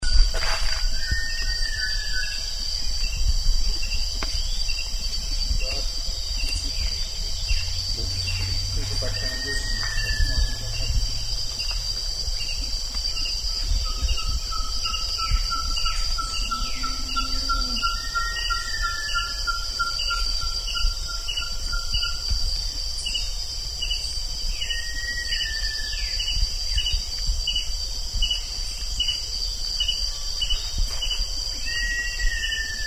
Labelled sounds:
Little Tinamou (Crypturellus soui)
- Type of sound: song
- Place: Rio Claro, Doradal, Antioquia, Colombia
- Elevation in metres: 1500
- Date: 2009-07-04 08:00